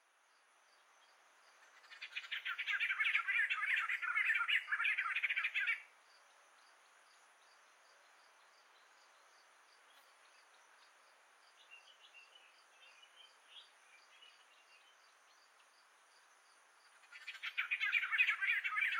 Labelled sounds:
Yellow-throated Leaflove (Atimastillas flavicollis)
- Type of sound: song
- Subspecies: flavicollis
- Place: Diembéring (dunes), Oussouye, Casamance, Senegal
- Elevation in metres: 10
- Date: 2016-10-14 07:00